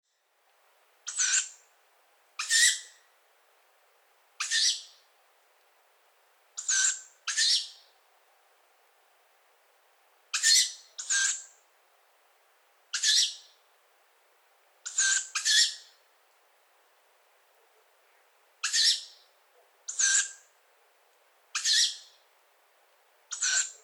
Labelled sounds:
Tawny Owl (Strix aluco)
- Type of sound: begging call
- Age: juvenile
- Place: Działdowo (near Księży Dwór), działdowski, warmińsko-mazurskie, Poland
- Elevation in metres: 150
- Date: 2015-07-02 23:30